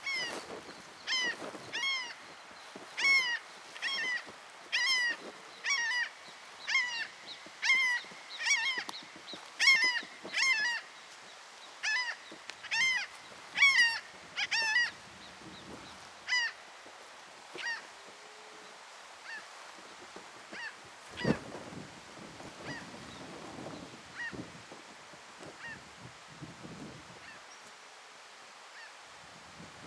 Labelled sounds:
Large-billed Tern (Phaetusa simplex)
- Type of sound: alarm call